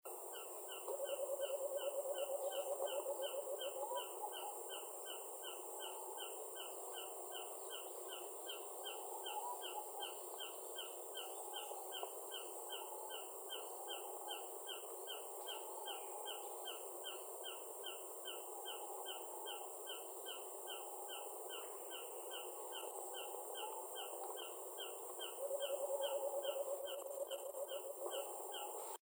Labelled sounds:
Red-headed Barbet (Eubucco bourcierii)
- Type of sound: song
- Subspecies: aequatorialis
- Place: 20km NNE Pedro Vicente Maldonado, Imbabura, Ecuador
- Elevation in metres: 500
- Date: 1997-07-15 08:30